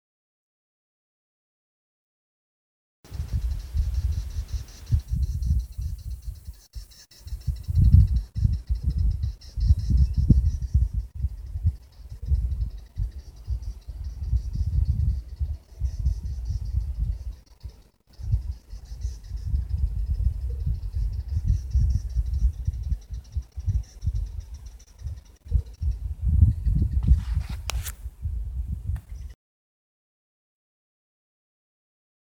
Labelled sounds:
Eastern Olivaceous Warbler (Iduna pallida)
- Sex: male
- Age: adult
- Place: Corfu, Ionian Islands, Decentralized Administration of Peloponnese, Western Greece and the Ionian, Greece
- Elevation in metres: 130
- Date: 2017-08-23 07:30